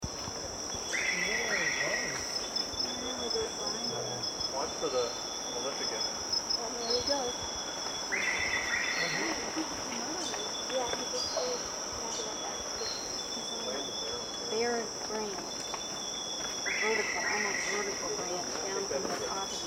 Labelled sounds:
Black Butcherbird (Melloria quoyi)
- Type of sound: call
- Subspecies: quoyi
- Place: Dablin Creek, Tabubil, Western Province, Papua New Guinea
- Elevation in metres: 600
- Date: 1996-08-08